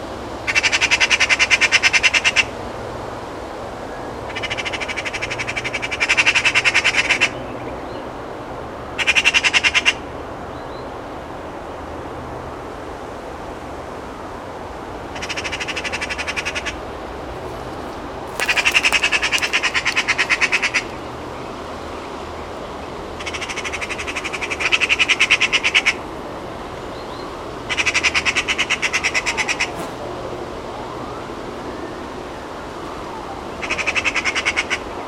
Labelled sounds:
Eurasian Magpie (Pica pica)
- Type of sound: call